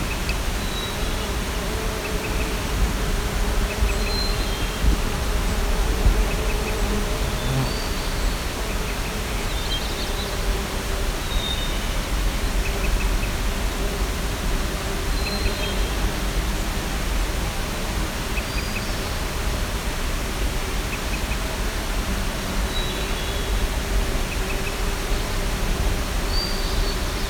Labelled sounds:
Olive-sided Flycatcher (Contopus cooperi)